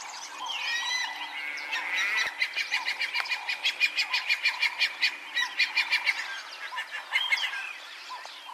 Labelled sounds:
Wahlberg's Eagle (Hieraaetus wahlbergi)
- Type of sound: call
- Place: Grahamstown, Western District, Eastern Cape, South Africa
- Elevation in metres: 550
- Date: 2018-09-29 07:30
- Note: A contact call by one Wahlberg's Eagle as it flew into a very tall tree in the early morning in early spring